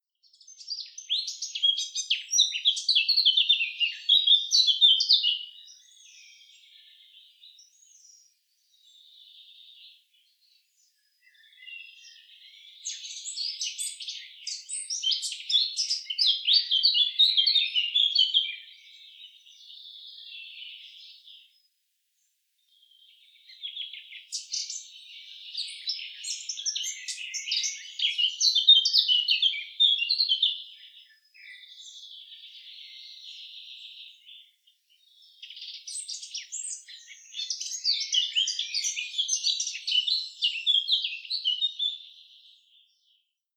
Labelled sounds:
Eurasian Blackcap (Sylvia atricapilla)
- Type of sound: song
- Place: Mossenberger Himmel, near Detmold, Nordrhein-Westfalen, Germany
- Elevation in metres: 260
- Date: 2017-05-25 11:33